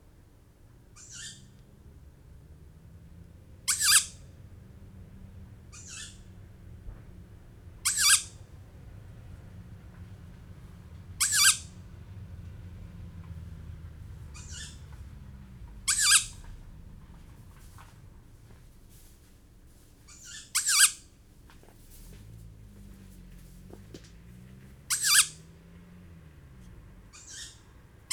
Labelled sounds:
Tawny Owl (Strix aluco)
- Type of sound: begging call